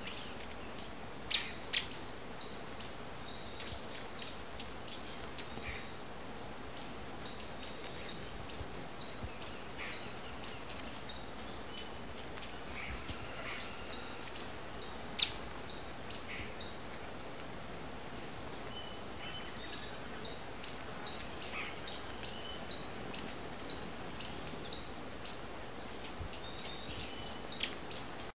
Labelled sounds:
Minas Gerais Tyrannulet (Phylloscartes roquettei)
- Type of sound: song